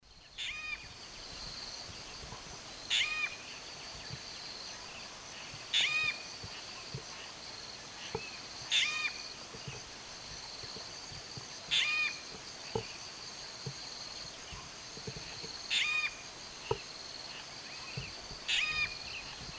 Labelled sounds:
Racket-tailed Treepie (Crypsirina temia)
- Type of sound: call
- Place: Bach Ma, area outside NP, Vietnam
- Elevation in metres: 20
- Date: 2013-02-20 00:00